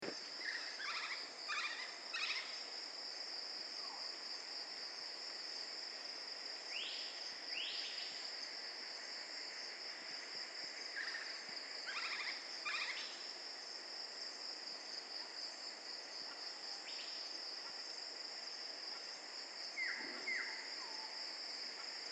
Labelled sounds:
Great Slaty Woodpecker (Mulleripicus pulverulentus)
- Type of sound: call
- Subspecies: pulverulentus
- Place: Datai Bay, Langkawi, Kedah, Malaysia
- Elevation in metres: 50
- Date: 2016-07-25 06:58
- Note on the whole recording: calling from dead tree pre-dawn